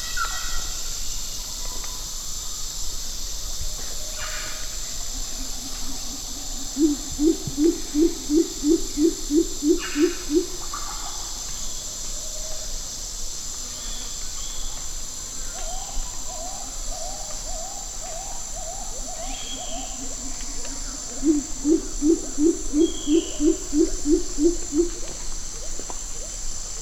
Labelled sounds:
Biak Coucal (Centropus chalybeus)
- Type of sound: song